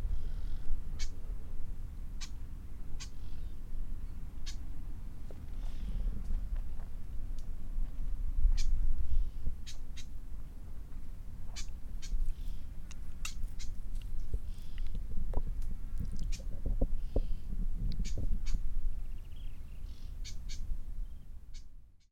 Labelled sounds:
Eurasian Reed Warbler (Acrocephalus scirpaceus)
- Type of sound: call